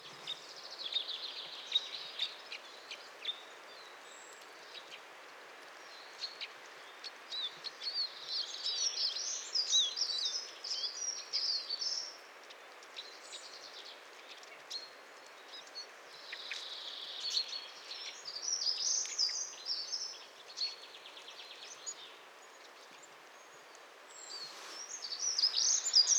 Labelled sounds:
Red Crossbill (Loxia curvirostra)
- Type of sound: flight call
- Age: adult, juvenile
- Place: Grande-Rivière Château, Jura, Bourgogne-Franche-Comté, France
- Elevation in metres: 1100
- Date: 2021-04-14 06:30